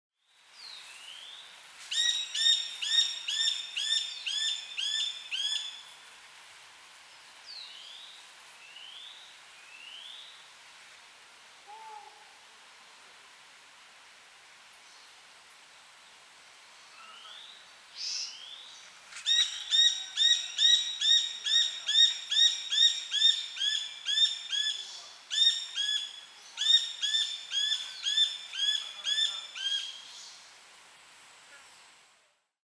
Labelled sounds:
Melanesian Kingfisher (Todiramphus tristrami)
- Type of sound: song
- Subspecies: alberti
- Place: Kunua, lower Aiope R, Autonomous Region of Bougainville, Papua New Guinea
- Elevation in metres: 35
- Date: 2019-10-15 08:00